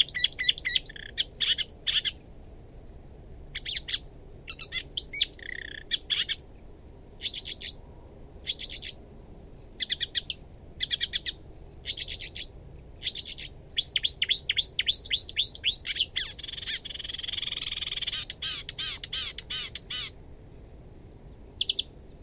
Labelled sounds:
Marsh Warbler (Acrocephalus palustris)
- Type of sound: song